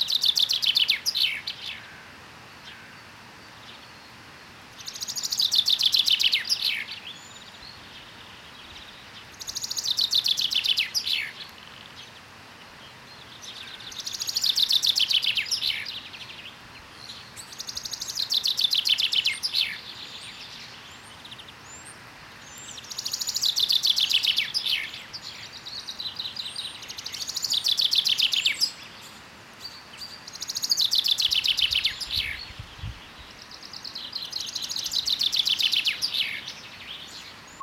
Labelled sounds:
Common Chaffinch (Fringilla coelebs)
- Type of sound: song